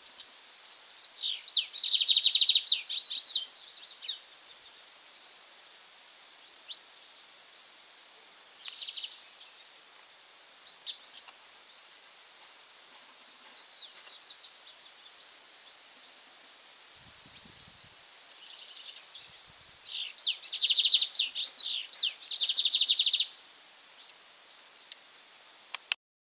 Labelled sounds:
Lined Seedeater (Sporophila lineola)
- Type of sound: song